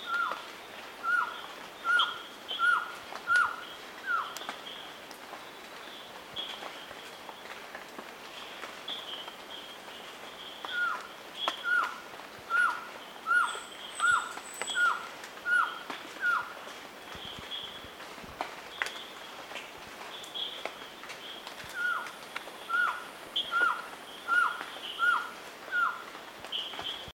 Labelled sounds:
Masked Trogon (Trogon personatus)
- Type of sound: song